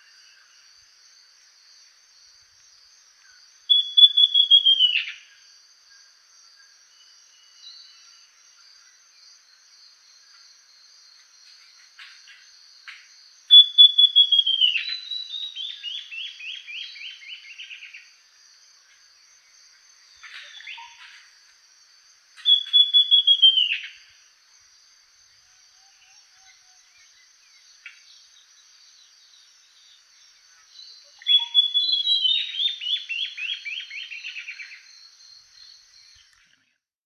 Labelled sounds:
Southern Chestnut-tailed Antbird (Sciaphylax hemimelaena)
- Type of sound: song